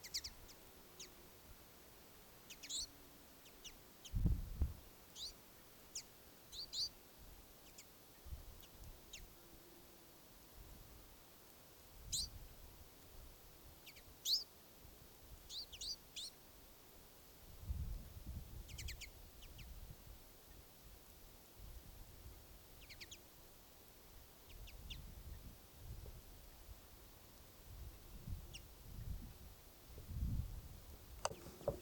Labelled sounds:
Twite (Linaria flavirostris)
- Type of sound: call
- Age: adult
- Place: Vallda Sandö Naturreservat, Sweden
- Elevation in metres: 0
- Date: 2024-02-11 15:00